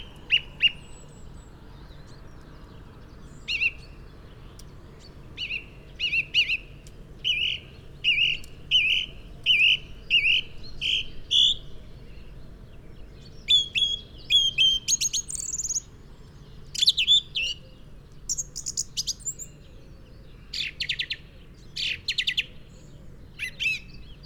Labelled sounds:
Song Thrush (Turdus philomelos)
- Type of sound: song
- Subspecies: clarkei
- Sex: male
- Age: adult
- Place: Ryedale District (near Helperthorpe), North Yorkshire, England, United Kingdom
- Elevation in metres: 80
- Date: 2021-02-19 06:50